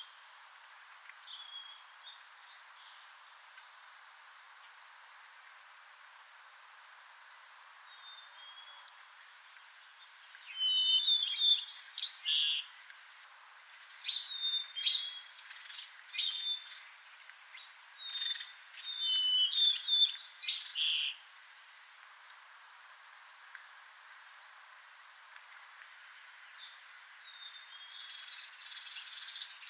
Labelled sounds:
White-crowned Sparrow (Zonotrichia leucophrys)
- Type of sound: song